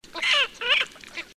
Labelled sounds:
Eurasian Teal (Anas crecca)
- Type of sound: call, song
- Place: Nowy Złaków, Łowicz County, Łódź Voivodeship, Poland
- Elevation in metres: 80
- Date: 2014-04-13 17:00